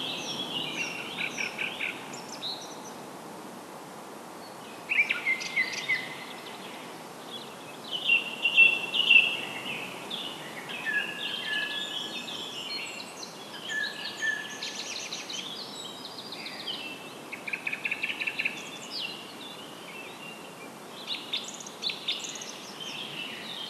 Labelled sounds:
Song Thrush (Turdus philomelos)
- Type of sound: song